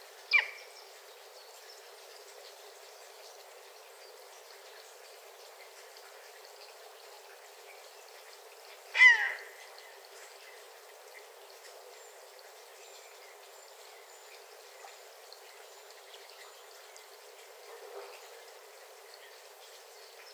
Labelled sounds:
Common Buzzard (Buteo buteo)
- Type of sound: call, flight call
- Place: Riesewohld, Dithmarschen, Schleswig-Holstein, Germany
- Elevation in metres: 30
- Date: 2009-04-05 17:01
- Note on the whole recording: Sound was trapped, recorder was situated at the rim of a small former fishing pond in mixed forest. At 01:06, before flying away, water noise is hearable. In the water, a mass of grass frogs where mating at that time. Compared with XC11856, I think it must be Buteo buteo. Other Accipitriformes living in the near are only Accipiter gentilis, Haliaeetus albicilla (seldom) and Pernus apivorus (seldom) - all those call differing. XC125314 is perhaps the same bird a bit later